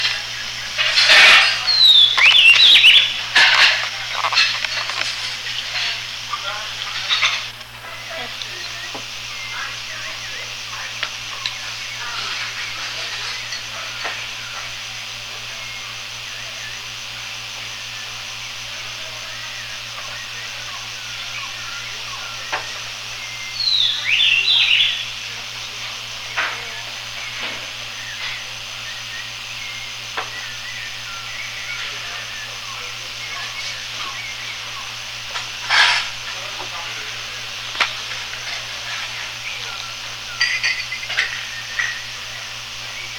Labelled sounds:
Spot-breasted Wren (Pheugopedius maculipectus)
- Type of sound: song
- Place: Tamaulipas, Rancho del Cielo, Mexico
- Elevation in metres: 1280
- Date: 1983-06-06
- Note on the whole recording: Kitchen noise in background